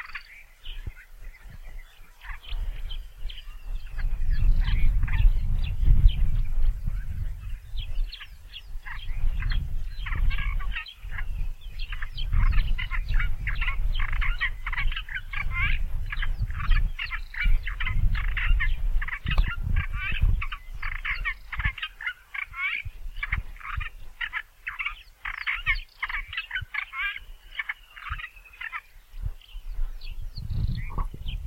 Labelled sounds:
Olive-tree Warbler (Hippolais olivetorum)
- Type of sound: song